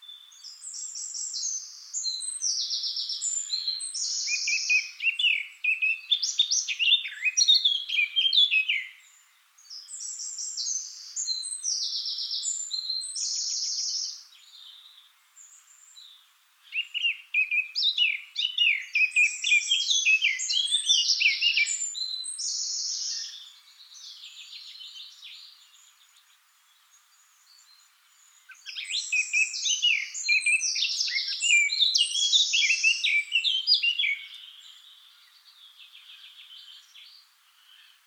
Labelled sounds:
Eurasian Blackcap (Sylvia atricapilla)